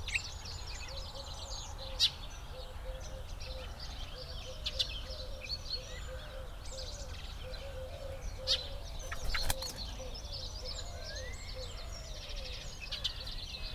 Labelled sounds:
Eurasian Tree Sparrow (Passer montanus)